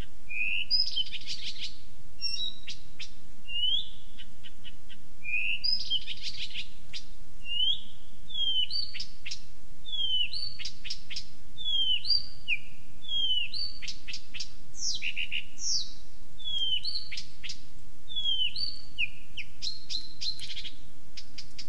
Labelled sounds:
Blyth's Reed Warbler (Acrocephalus dumetorum)
- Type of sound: song